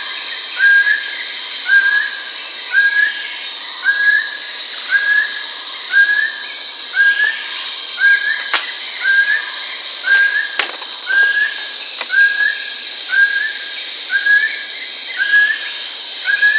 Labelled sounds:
Rufous-collared Kingfisher (Actenoides concretus)
- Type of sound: song